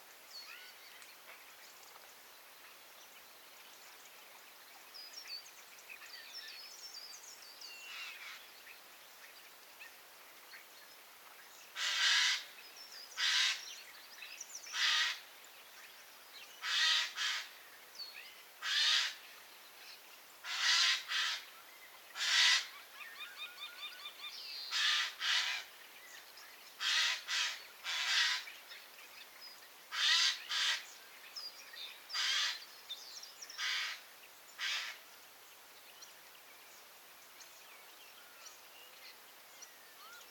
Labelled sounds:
Eurasian Jay (Garrulus glandarius)
- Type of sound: call